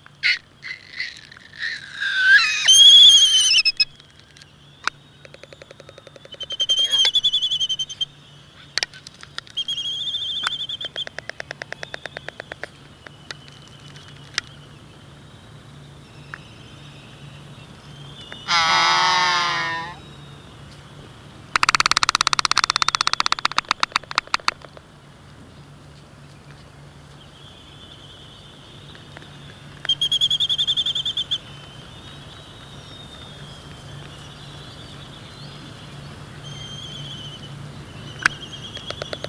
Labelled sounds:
Laysan Albatross (Phoebastria immutabilis)